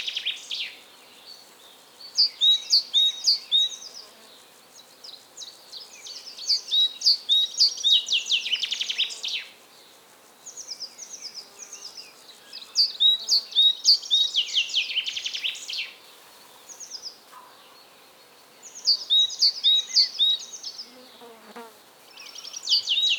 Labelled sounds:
Great Tit (Parus major)
- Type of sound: song